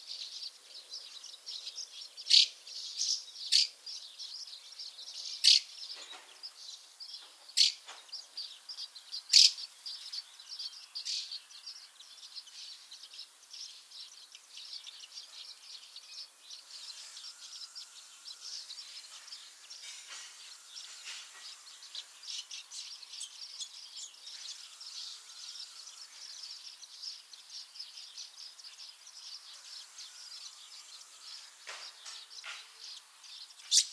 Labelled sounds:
Common House Martin (Delichon urbicum)